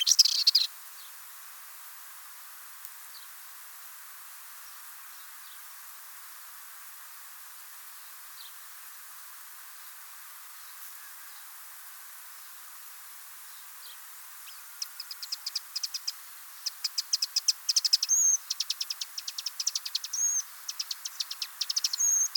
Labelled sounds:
Melodious Warbler (Hippolais polyglotta)